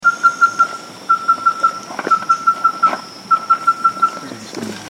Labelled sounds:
Yellow-throated Tinkerbird (Pogoniulus subsulphureus)
- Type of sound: song
- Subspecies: flavimentum
- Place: Bwindi-Impenetrable National Park, Buhoma, Uganda
- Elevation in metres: 1500
- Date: 2014-01-22